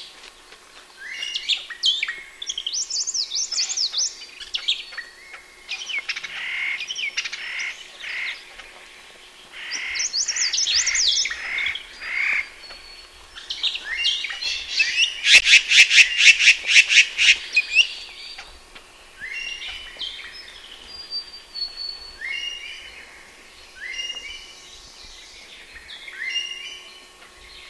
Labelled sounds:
Red-billed Blue Magpie (Urocissa erythroryncha)
- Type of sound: call